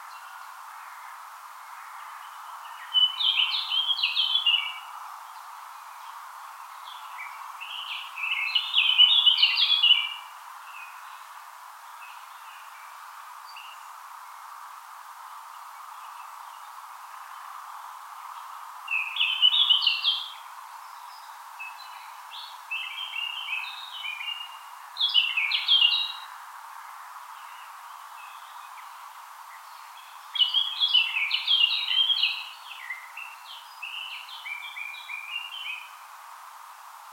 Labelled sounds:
Eurasian Blackcap (Sylvia atricapilla)
- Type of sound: song